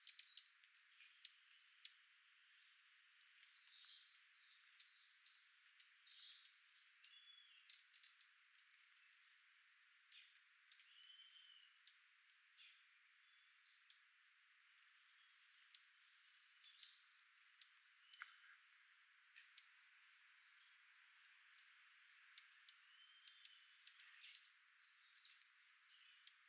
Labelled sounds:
Ashy-throated Bush Tanager (Chlorospingus canigularis)